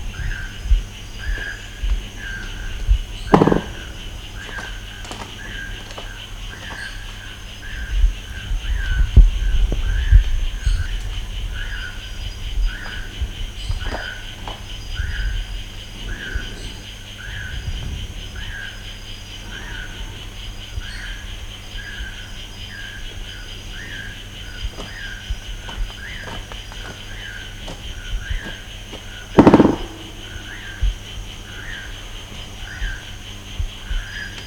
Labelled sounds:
Guayaquil Woodpecker (Campephilus gayaquilensis)
- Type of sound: song